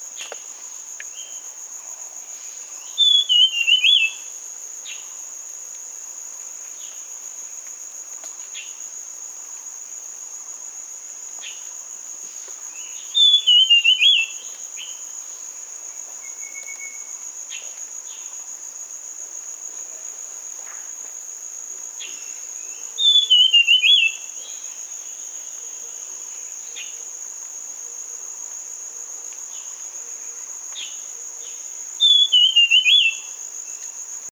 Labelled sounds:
Dusky Fulvetta (Schoeniparus brunneus)
- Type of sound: song